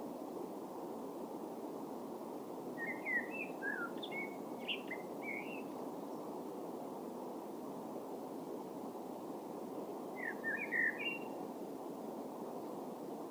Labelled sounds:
Common Blackbird (Turdus merula)
- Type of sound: song